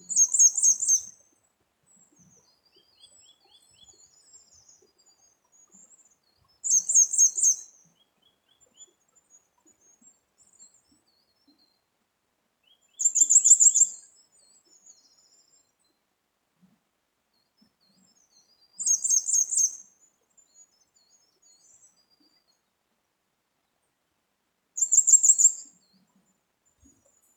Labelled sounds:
Grey Wagtail (Motacilla cinerea)
- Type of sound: song